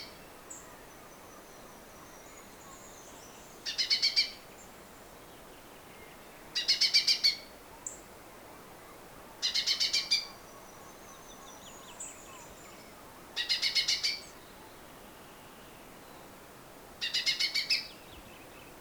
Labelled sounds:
Common Chaffinch (Fringilla coelebs)
- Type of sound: call